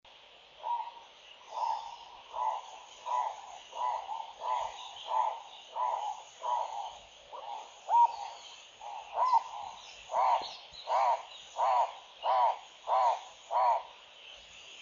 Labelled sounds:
Schalow's Turaco (Tauraco schalowi)
- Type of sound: call
- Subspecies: schalowi
- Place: Kasanka National Park, Zambia
- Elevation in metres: 750
- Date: 2005-11-02 08:30